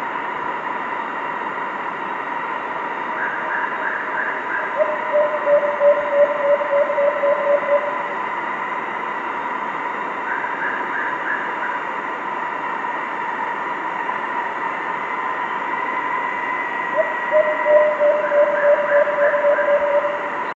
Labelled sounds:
White-eared Brown Dove (Phapitreron leucotis)
- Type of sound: song